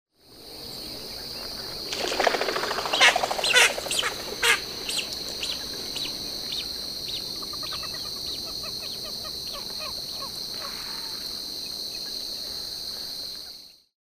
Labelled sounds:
Blue-winged Teal (Spatula discors)
- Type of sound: flight call
- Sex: female, male
- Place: Peacocks Pocket Road, Merritt Island National Wildlife Refuge, Florida, United States
- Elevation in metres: 0
- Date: 2019-03-12 07:13
- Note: male and female pair took flight